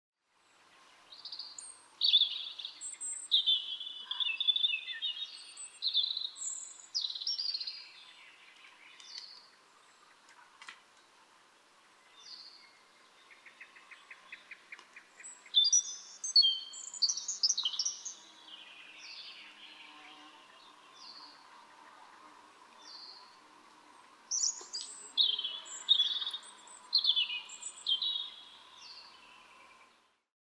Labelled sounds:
European Robin (Erithacus rubecula)
- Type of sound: song
- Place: Madeira, Madeira, Portugal
- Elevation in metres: 1300
- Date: 2017-06-05 12:00